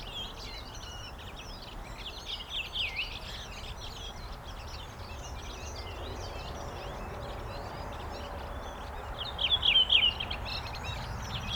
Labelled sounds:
Redwing (Turdus iliacus)
- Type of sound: song